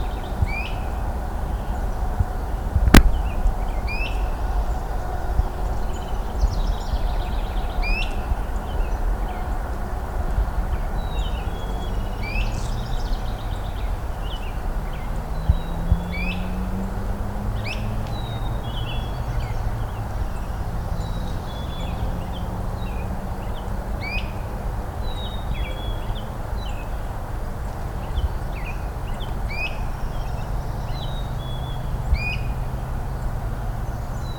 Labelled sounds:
Great Crested Flycatcher (Myiarchus crinitus)
- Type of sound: call